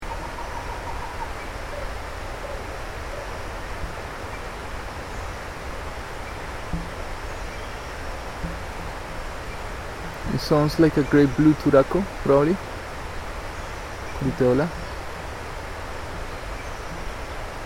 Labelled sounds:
Great Blue Turaco (Corythaeola cristata)
- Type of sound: song
- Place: Lobeke National Park, Headquarters, Mambele, Cameroon
- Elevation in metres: 550
- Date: 2019-03-15 10:00
- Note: Second cut for the same male